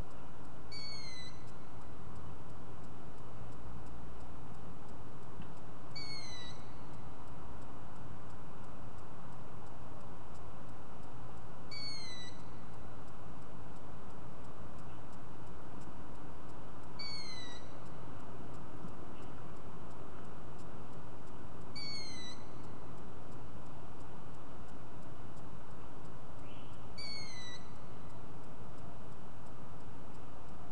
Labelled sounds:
Long-eared Owl (Asio otus)
- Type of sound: call?